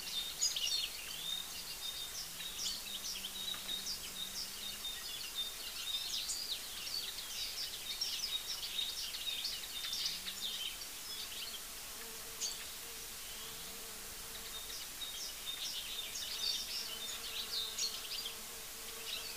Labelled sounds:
Common Linnet (Linaria cannabina)